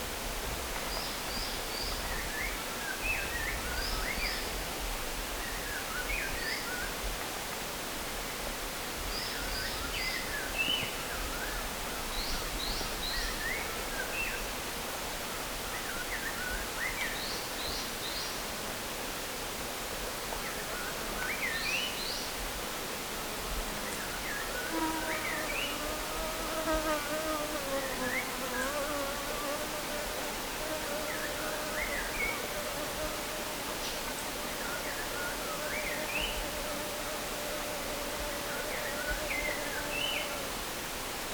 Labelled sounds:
African Hill Babbler (Sylvia abyssinica)
- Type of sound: song